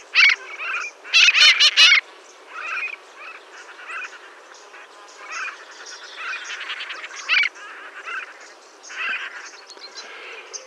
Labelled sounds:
Mitred Parakeet (Psittacara mitratus)
- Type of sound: flight call